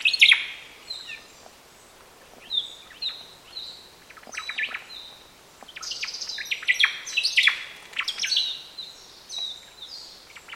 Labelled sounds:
Omao (Myadestes obscurus)
- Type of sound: song